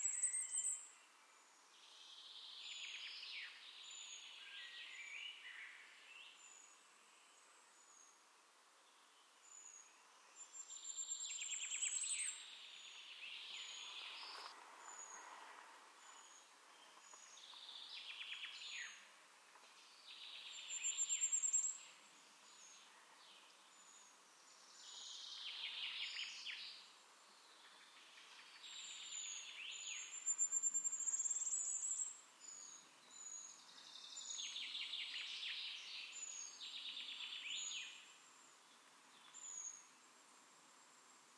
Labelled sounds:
Common Firecrest (Regulus ignicapilla)